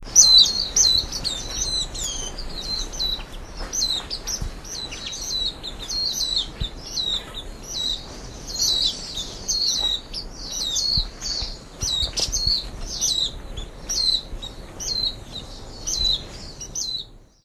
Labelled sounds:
Warbling White-eye (Zosterops japonicus)
- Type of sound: call, song
- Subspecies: stejnegeri
- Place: Miyakejima, Tokyo, Japan
- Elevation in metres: 60
- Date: 2014-08-22 09:30